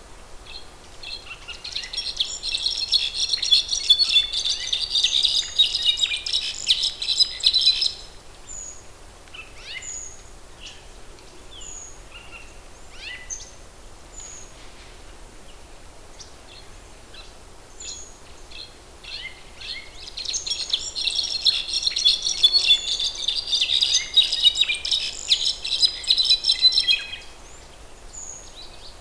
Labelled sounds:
Brown-backed Solitaire (Myadestes occidentalis)
- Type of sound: song